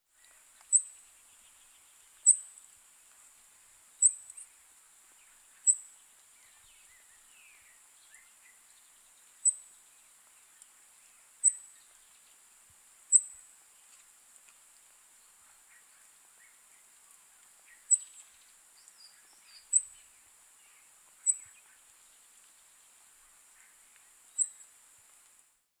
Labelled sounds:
Buff-bridled Inca Finch (Incaspiza laeta)
- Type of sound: call
- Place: Balsas area, Amazonas, Peru
- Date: 2008-01-08 07:10
- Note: ID certainty 100%. (Archiv. tape 527 side A track 114 seq. A)